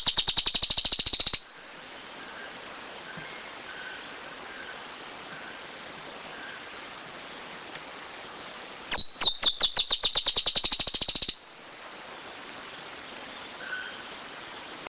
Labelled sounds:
Dusky-tailed Antbird (Drymophila malura)
- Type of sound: song